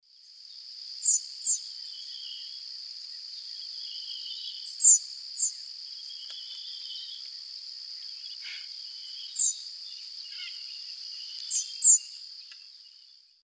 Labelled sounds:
Black-capped Tanager (Stilpnia heinei)
- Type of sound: flight call, flight calls
- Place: Napo: 'Cabañas San Isidro', 1-2 km SW Cosanga, Ecuador
- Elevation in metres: 2050